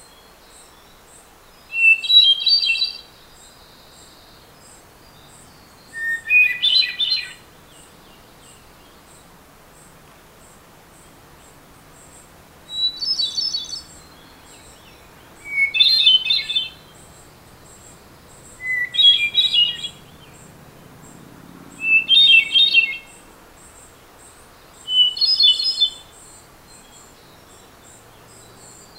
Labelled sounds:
Hermit Thrush (Catharus guttatus)
- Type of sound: song